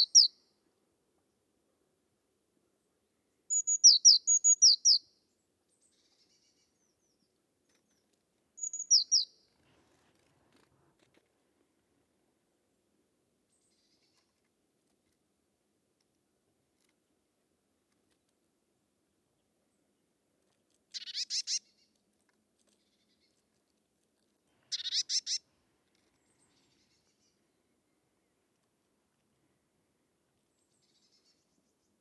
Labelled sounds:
Eurasian Blue Tit (Cyanistes caeruleus)
- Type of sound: song